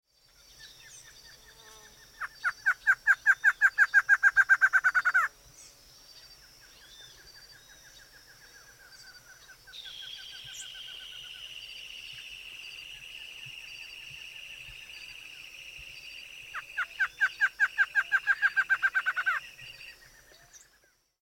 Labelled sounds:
Barred Antshrike (Thamnophilus doliatus)
- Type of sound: song
- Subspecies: doliatus
- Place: awala-Yalimapo, digue, French Guiana
- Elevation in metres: 2
- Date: 2007-09-01